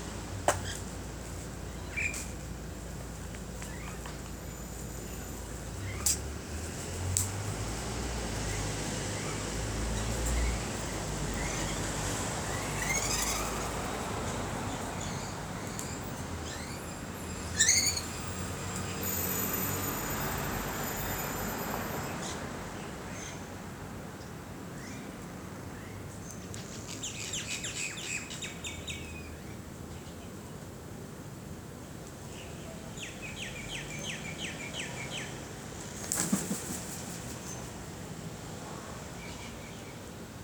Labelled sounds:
Common Myna (Acridotheres tristis)
- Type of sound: song